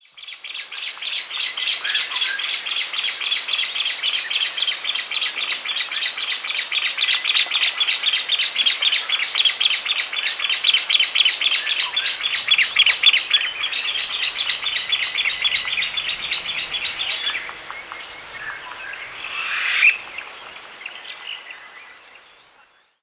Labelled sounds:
Mountain Bamboo Partridge (Bambusicola fytchii)
- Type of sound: call, song
- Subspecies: fytchii
- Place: Khob Dong Viewpoint Trail, Doi Angkhang, Chiang Mai, Thailand
- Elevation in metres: 1700
- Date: 2016-12-26 09:06